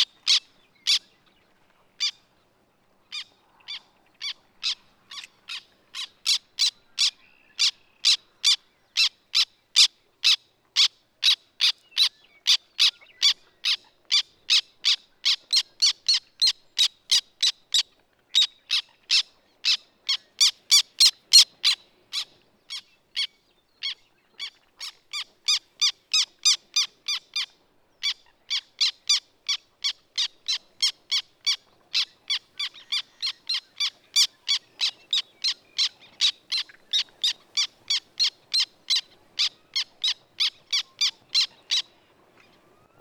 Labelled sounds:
Black Tern (Chlidonias niger)
- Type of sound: call